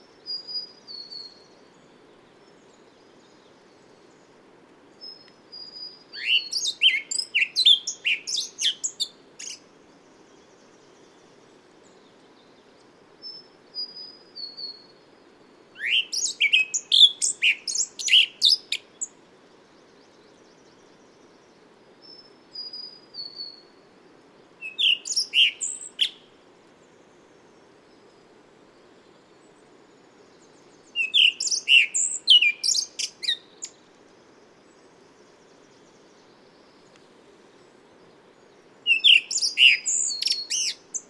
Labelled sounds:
Himalayan Thrush (Zoothera salimalii)
- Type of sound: song